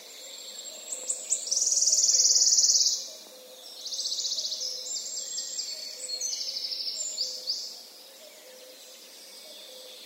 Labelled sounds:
Wood Warbler (Phylloscopus sibilatrix)
- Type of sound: song